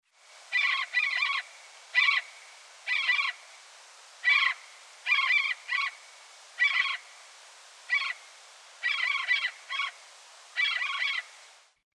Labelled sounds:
Yellow-eared Parrot (Ognorhynchus icterotis)
- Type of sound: call
- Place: Finca La Siberia, Roncesvalles, Tolima, Colombia
- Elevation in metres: 2650
- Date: 1999-05-07 16:27